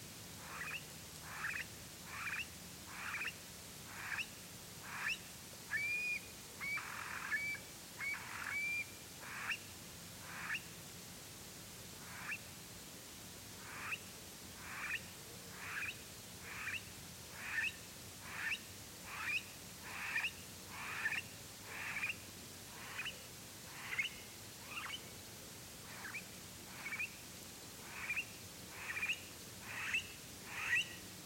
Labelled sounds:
Eurasian Stone-curlew (Burhinus oedicnemus)